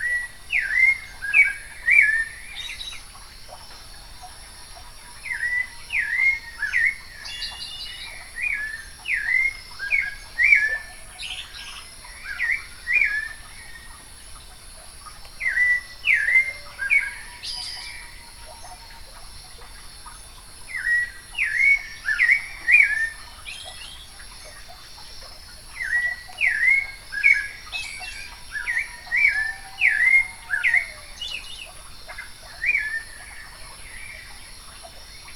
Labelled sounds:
Spectacled Thrush (Turdus nudigenis)
- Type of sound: song